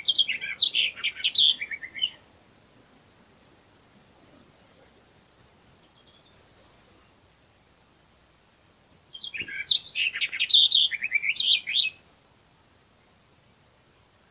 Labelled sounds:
Barred Warbler (Curruca nisoria)
- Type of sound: song